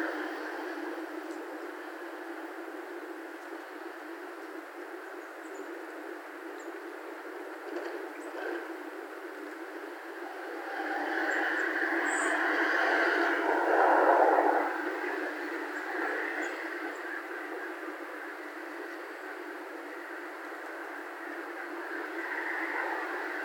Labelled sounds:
Common Blackbird (Turdus merula)
- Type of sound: call